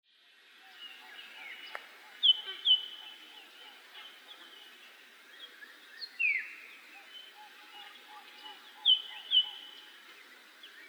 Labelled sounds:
Waller's Starling (Onychognathus walleri)
- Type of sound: call
- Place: Tanzania Luwalo-area, Ndundulu forest, Udzungwa Mts., Tanzania
- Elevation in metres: 2100
- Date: 2011-10-29 16:45